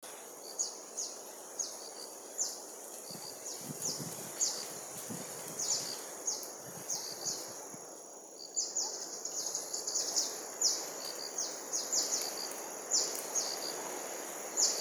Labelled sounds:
Crimson-backed Sunbird (Leptocoma minima)
- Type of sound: call
- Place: Kulgi-Anshi Rd, Uttara Kannada, Karnataka, India
- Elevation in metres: 600
- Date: 2020-11-17 11:30